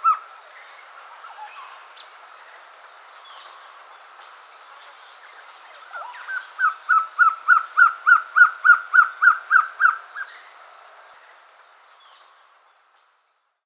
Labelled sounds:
Gartered Trogon (Trogon caligatus)
- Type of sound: song